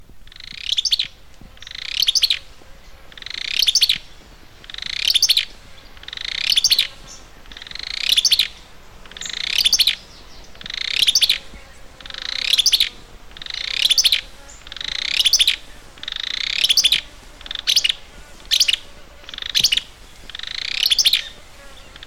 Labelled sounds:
Tawny-crowned Pygmy Tyrant (Euscarthmus meloryphus)
- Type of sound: song
- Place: Canoabo area, Carabobo, Venezuela
- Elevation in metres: 200
- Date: 1997-03-16 11:00
- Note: ID certainty 100%. (Archiv. tape 56 side B track 1 seq. B)